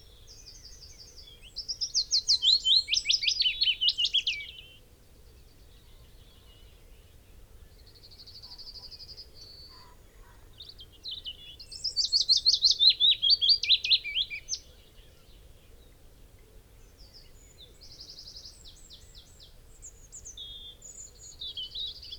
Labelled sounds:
Willow Warbler (Phylloscopus trochilus)
- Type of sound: song